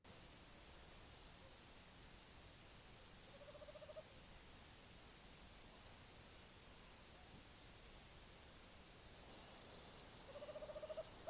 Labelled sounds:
Tropical Screech Owl (Megascops choliba)
- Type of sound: song
- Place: Meta, Cabuyaro, Colombia
- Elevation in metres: 488
- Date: 1994-10-25